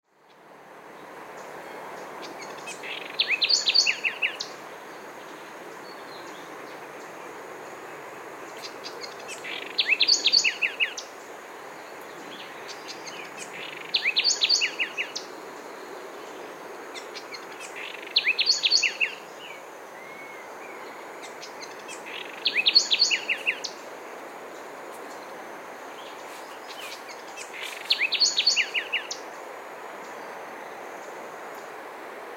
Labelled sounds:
House Wren (Troglodytes aedon)
- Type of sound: song, subsong
- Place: Sisal, Hunucmá, Yucatán, Mexico
- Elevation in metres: 0
- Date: 2019-12-31 08:30
- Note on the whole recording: Microphone Parabolic stereo Ornitronik 23 inches and zoom F4 HPF